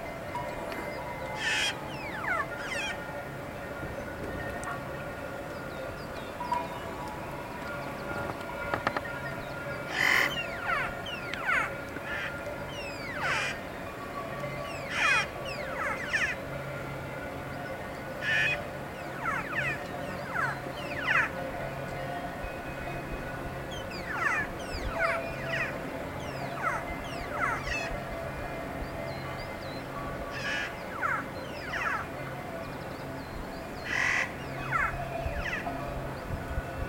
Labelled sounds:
Spotted Nutcracker (Nucifraga caryocatactes)
- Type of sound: begging call